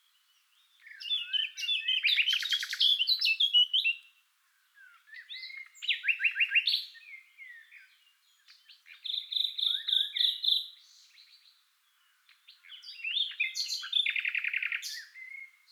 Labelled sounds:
Common Nightingale (Luscinia megarhynchos)
- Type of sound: song